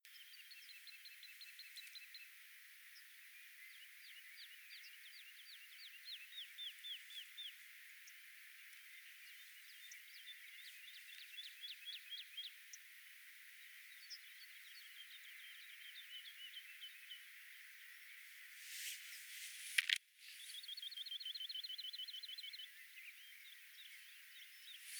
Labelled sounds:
Yellowhammer (Emberiza citrinella)
- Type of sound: call
- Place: Tafelbergheide, Huizen, Netherlands
- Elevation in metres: 30
- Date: 2020-04-07 08:02